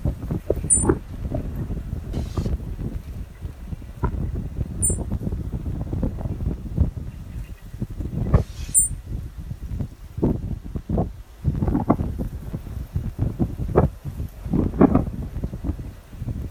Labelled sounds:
Nelson's Sparrow (Ammospiza nelsoni)
- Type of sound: call
- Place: Blue Goose Trail, Sabine National Wildlife Refuge, Cameron Parish, Louisiana, United States
- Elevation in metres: 0
- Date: 2016-12-28 14:30